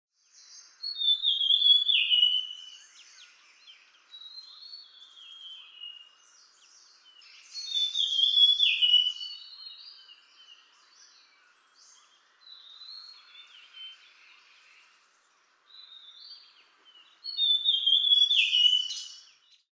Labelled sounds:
Beautiful Sibia (Heterophasia pulchella)
- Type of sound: song
- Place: Eagle Nest, Bompu camp area, Arrunachal Pradesh, India
- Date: 2018-04-03 06:30